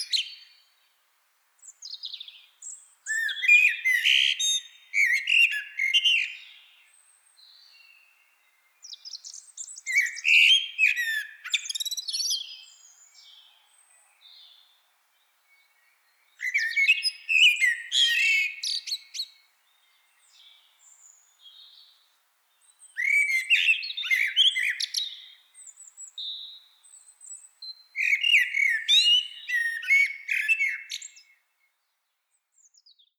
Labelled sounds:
Common Blackbird (Turdus merula)
- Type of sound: dawn song